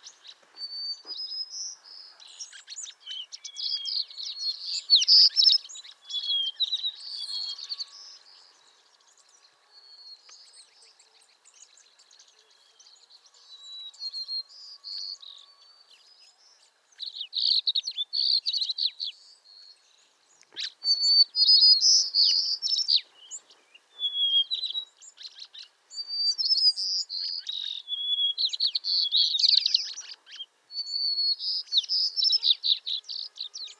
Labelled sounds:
White-crowned Sparrow (Zonotrichia leucophrys)